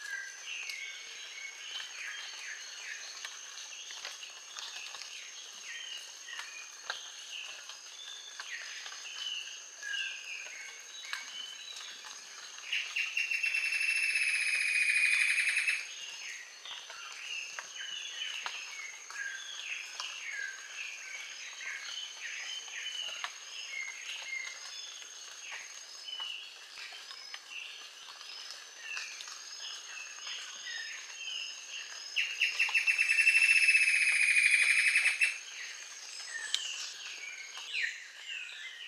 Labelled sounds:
Straight-billed Woodcreeper (Dendroplex picus)